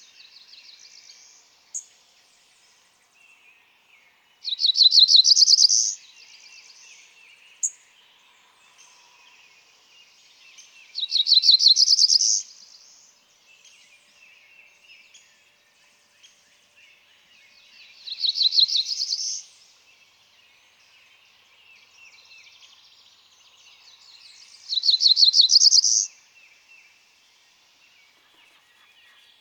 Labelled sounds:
Cerulean Warbler (Setophaga cerulea)